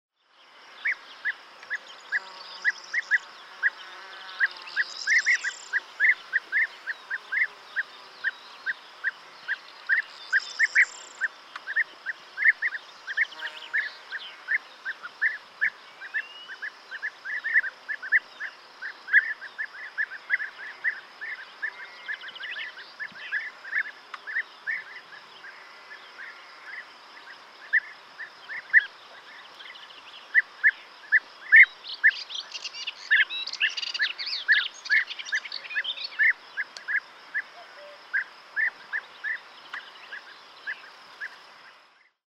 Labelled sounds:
European Bee-eater (Merops apiaster)
- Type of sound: call
- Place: Santiago Maior, Alandroal, Évora, Portugal
- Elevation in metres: 220
- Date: 2018-05-05 11:00
- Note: Calls of a group in flight